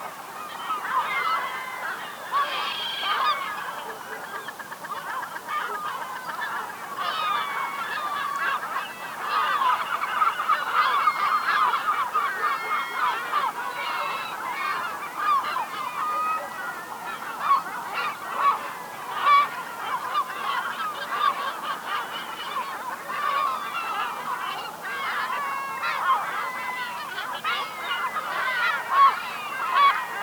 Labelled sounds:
Kelp Gull (Larus dominicanus)